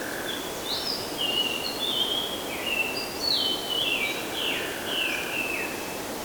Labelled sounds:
Spot-throat (Modulatrix stictigula)
- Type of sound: song
- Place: Dibililo camp, Mafwemiro forest, Mpwapwa, Dodoma Region, Tanzania
- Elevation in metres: 1972
- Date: 2019-06-13 06:28